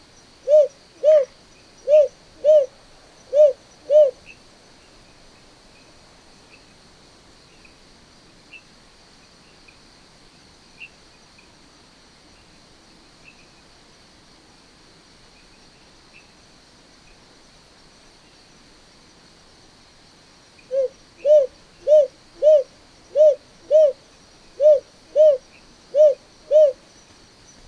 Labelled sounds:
Northern Boobook (Ninox japonica)
- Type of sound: song